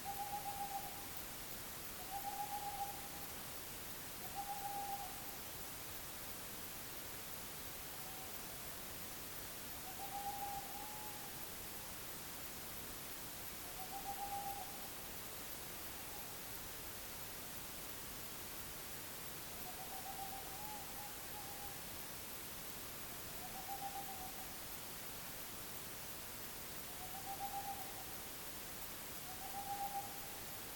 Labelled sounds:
Boreal Owl (Aegolius funereus)